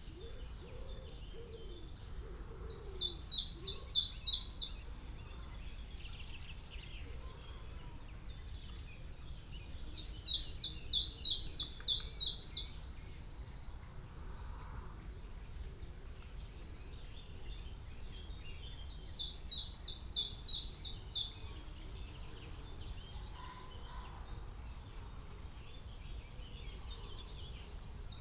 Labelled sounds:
Common Chiffchaff (Phylloscopus collybita)
- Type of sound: song